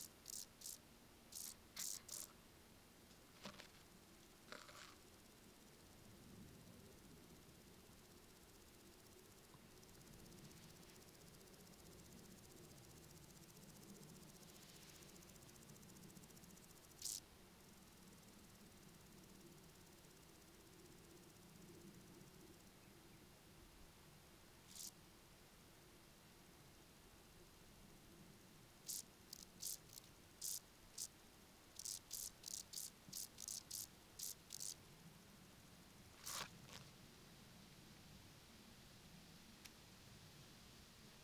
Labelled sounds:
Field Grasshopper (Chorthippus brunneus)
- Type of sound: calling song, courtship song
- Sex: male
- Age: adult
- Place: San Pietro in Casale, Città Metropolitana di Bologna, Emilia-Romagna, Italy
- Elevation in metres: 10
- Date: 2008-10-05 11:30